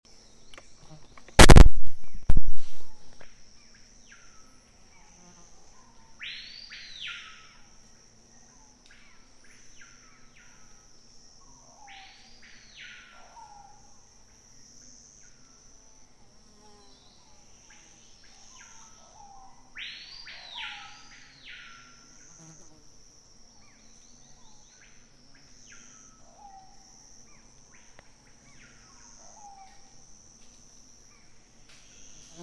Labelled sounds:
Screaming Piha (Lipaugus vociferans)
- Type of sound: song
- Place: Sabanitas, Inirida, Guainia, Colombia
- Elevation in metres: 90
- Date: 2017-02-18 09:00